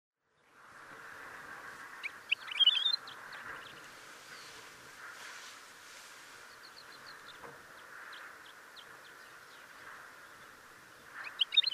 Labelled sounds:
Large-billed Lark (Galerida magnirostris)
- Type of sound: song
- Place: Sani Pass road, Lesotho
- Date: 2014-10-28 14:00